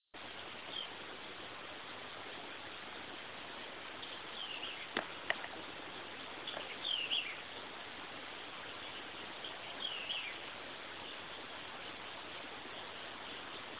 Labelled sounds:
White-eyed Vireo (Vireo griseus)
- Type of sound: song
- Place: Hinton, Canadian, Oklahoma, United States
- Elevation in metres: 420
- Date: 2013-09-20 10:11